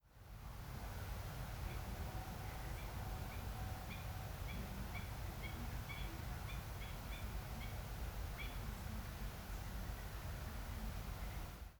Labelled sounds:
Black-winged Stilt (Himantopus himantopus)
- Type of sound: nocturnal flight call
- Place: Rda. Sant Ramon - Miquel (near Sant Boi de Llobregat), Barcelona, Catalunya, Spain
- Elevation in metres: 30
- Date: 2020-04-24 00:30
- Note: Grabado en técnica Nocmig. Grabadora Olympus LS-P4